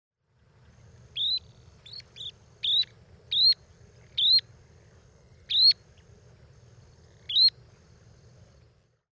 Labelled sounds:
Least Sandpiper (Calidris minutilla)
- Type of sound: call
- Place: Biolab Road, Canaveral National Seashore, Brevard County, Florida, United States
- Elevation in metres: 0
- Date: 2013-07-20 08:31
- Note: a Least Sandpiper calls among a spread out feeding flock of mostly Least Sandpipers